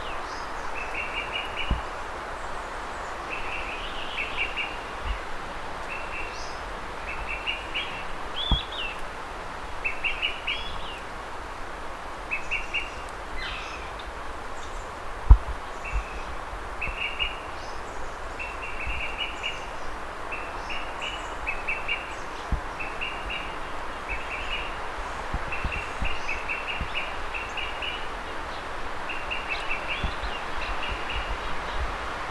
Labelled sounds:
Olive-sided Flycatcher (Contopus cooperi)